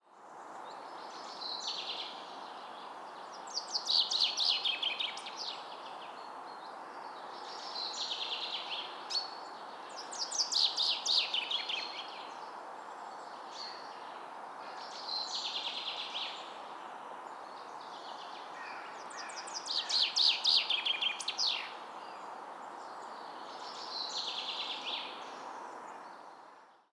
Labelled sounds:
Common Chaffinch (Fringilla coelebs)
- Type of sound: song
- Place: Rheindelta - Rheinholz, Gaißau, Vorarlberg, Austria
- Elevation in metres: 420
- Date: 2022-02-18 07:55